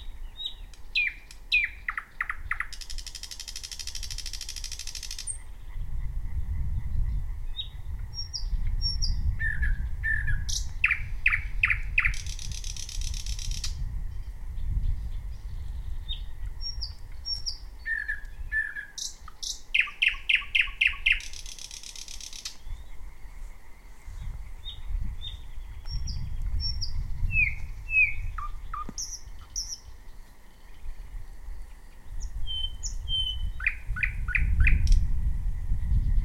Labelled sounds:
Thrush Nightingale (Luscinia luscinia)
- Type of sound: song